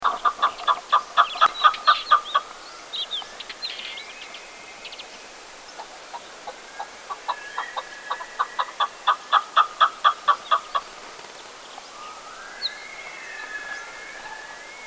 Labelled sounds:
Chukar Partridge (Alectoris chukar)
- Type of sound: call
- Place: Baga Bogt, Baruunbayan-Ulaan, Övörkhangai, Mongolia
- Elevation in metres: 2450
- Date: 2017-05-27 07:02